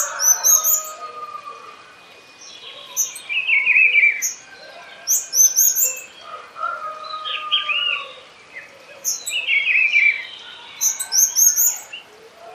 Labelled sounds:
Crowned Slaty Flycatcher (Griseotyrannus aurantioatrocristatus)
- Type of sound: song